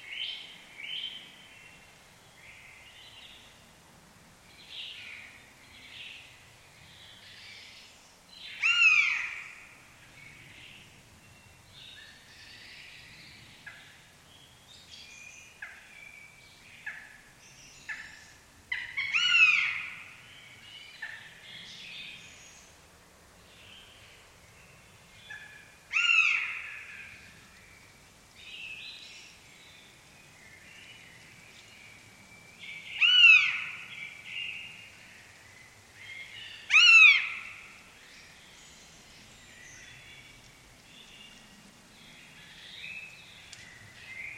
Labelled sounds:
Northern Goshawk (Accipiter gentilis)